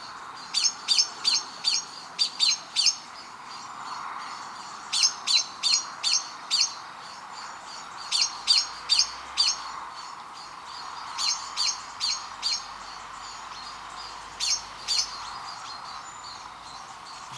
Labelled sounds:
Common Blackbird (Turdus merula)